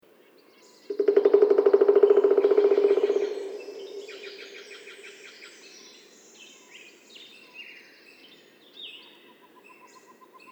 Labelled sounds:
Pileated Woodpecker (Dryocopus pileatus)
- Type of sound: drumming
- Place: Big Trees Grove, Placer County, California, United States
- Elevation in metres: 1600
- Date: 2015-05-27 08:41